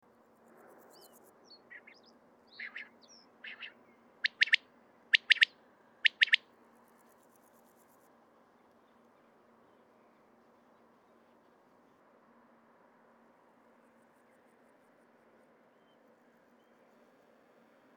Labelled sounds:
Common Quail (Coturnix coturnix)
- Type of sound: song
- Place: Kluizendok, Gent, Oost-Vlaanderen, Belgium
- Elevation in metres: 10
- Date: 2017-06-13